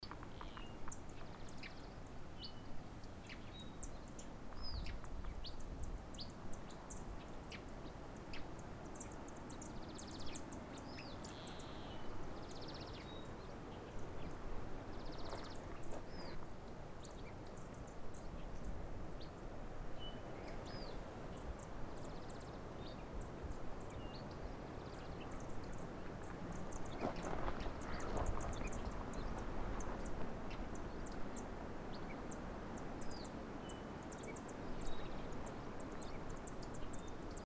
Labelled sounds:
Citron-headed Yellow Finch (Sicalis luteocephala)
- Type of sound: call
- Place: Rio Seco, Yavi, Jujuy, Argentina
- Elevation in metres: 3500
- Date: 2012-02-14 16:00